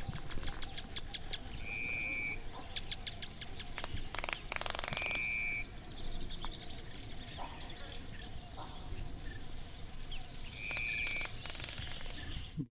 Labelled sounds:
Flappet Lark (Mirafra rufocinnamomea)
- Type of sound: wingnoise